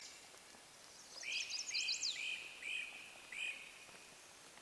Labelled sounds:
Great Crested Flycatcher (Myiarchus crinitus)
- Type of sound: call
- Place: Algonquin Highlands, Haliburton County, Ontario, Canada
- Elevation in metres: 380
- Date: 2015-05-09 06:30
- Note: New arrival from south. Flying and calling in tree tops